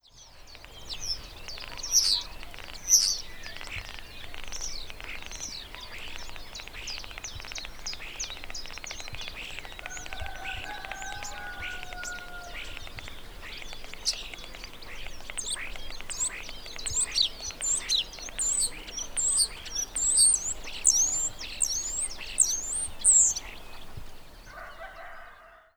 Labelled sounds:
Common Starling (Sturnus vulgaris)
- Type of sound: song
- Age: adult
- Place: Valencia de Don Juan (near Alcuetas), León, Castilla y León, Spain
- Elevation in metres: 850
- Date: 2024-02-20 13:16
- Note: One single bird singing form a Poplar tree